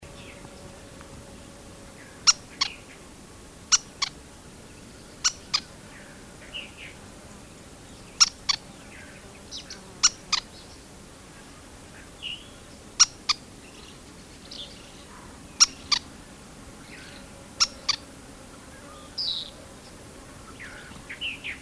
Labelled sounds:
Grey-and-white Tyrannulet (Pseudelaenia leucospodia)
- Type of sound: dawn song
- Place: Guayas: 3 km E Pacoa Beach, Ecuador
- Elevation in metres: 10
- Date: 2003-12-01 06:09
- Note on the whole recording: Arid scrub